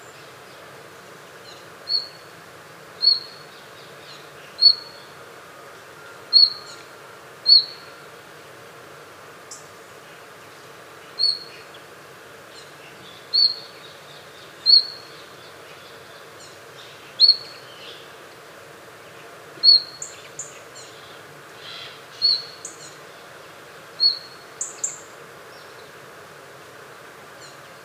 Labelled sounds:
Common Chiffchaff (Phylloscopus collybita)
- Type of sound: call
- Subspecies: tristis
- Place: Montpellier, Hérault, Occitanie, France
- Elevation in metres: 40
- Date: 2021-11-13 07:47